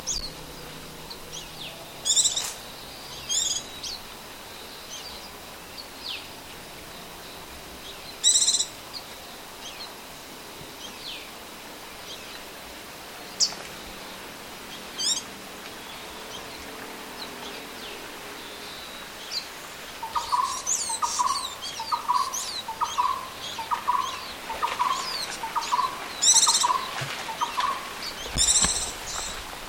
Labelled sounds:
Hume's White-eye (Zosterops auriventer)
- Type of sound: call
- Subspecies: tahanensis
- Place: Fraser's Hill, Pahang, Malaysia
- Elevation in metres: 1200
- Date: 2014-07-26 16:30